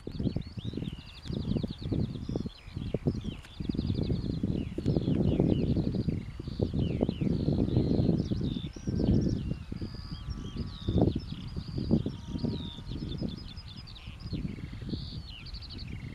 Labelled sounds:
Eurasian Skylark (Alauda arvensis)